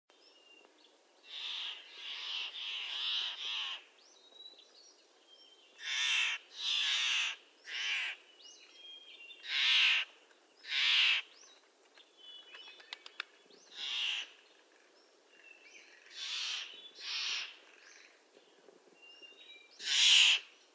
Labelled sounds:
Steller's Jay (Cyanocitta stelleri)
- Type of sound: call
- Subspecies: macrolopha
- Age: adult
- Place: Clark Peak area, Pinaleño Mountains, Graham County, Arizona, United States
- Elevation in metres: 2700
- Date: 2020-06-11 04:58
- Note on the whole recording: three birds moving through crowns of conifers; some rattles in flight; variety of rasps and a few odd calls; interval shortened at 2:47, for some very quiet calls and one louder, high odd series, followed by more very quiet calls; interval shortened at 3:20 for more calls from one of this same group; moderate wind; from medium height in conifers; C. s. diademata of Phillips et al